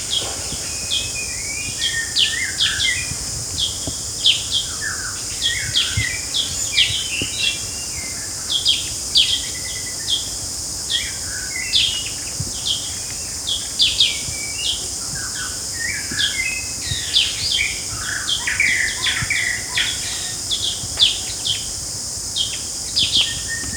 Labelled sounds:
Black-headed Bulbul (Brachypodius melanocephalos)
- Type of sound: call
- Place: Cát Tiên National Park, Vietnam
- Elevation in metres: 130
- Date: 2023-03-04 16:06